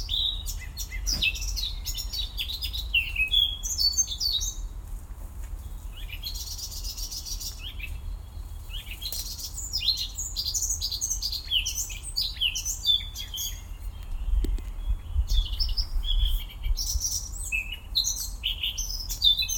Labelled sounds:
Eurasian Blackcap (Sylvia atricapilla)
- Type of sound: song